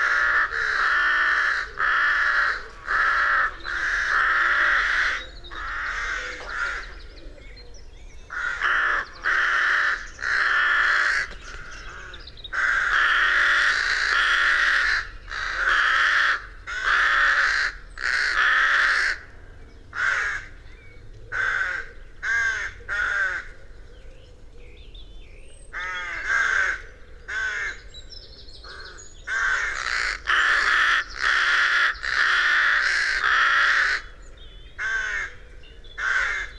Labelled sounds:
Rook (Corvus frugilegus)